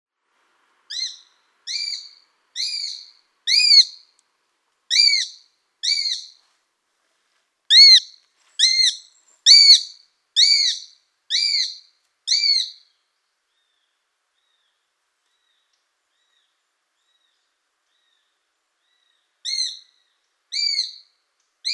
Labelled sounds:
Eurasian Sparrowhawk (Accipiter nisus)
- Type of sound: begging call
- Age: juvenile
- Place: Gmina Bircza (near Bircza), przemyski, Województwo podkarpackie, Poland
- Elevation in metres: 260
- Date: 2017-07-23 13:10